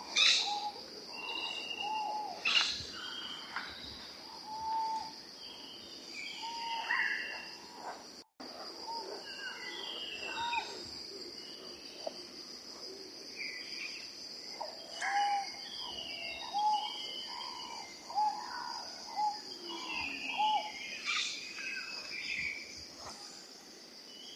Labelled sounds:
Timor Green Pigeon (Treron psittaceus)
- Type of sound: song